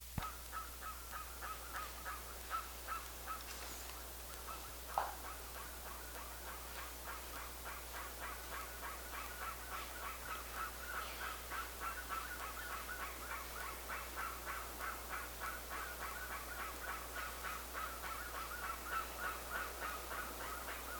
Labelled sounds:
Andean Guan (Penelope montagnii)
- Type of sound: call
- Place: Finca el Vergel, Vereda Toche, limite entre Cajamarca y Salento entre Quindio y Tolima, Colombia
- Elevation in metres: 3500
- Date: 2008-05-04 09:30
- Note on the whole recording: Ref OHM025B 2046. Dos individuos en plantación n de Aliso. Vocalización Natural. Camino hacia la Primavera. Grabaciones realizadas en compañía de Diego Duque Montoya